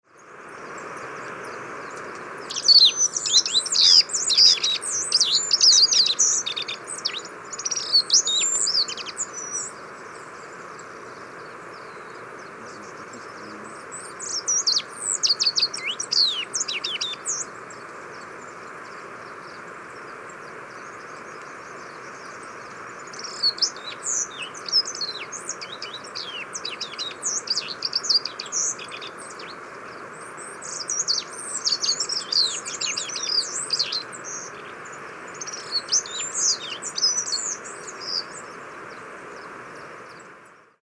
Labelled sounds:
Pale-naped Brushfinch (Atlapetes pallidinucha)
- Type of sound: duet
- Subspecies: papallactae
- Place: Chimborazo: Oregán, Ecuador
- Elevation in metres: 3000
- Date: 1993-02-09 08:00